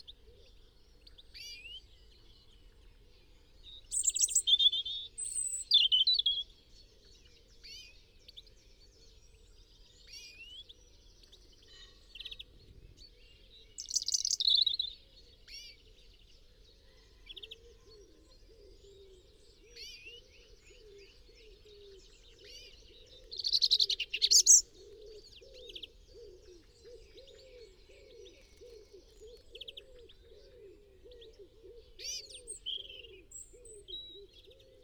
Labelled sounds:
European Robin (Erithacus rubecula)
- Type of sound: song